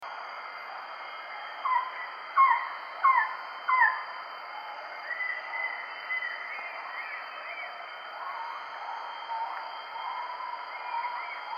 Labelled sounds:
Red-naped Trogon (Harpactes kasumba)
- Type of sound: song
- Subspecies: kasumba
- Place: Johor, Panti Forest Reserve, Bunker Trail, c.1km, Malaysia
- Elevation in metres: 30
- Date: 2013-03-23 09:28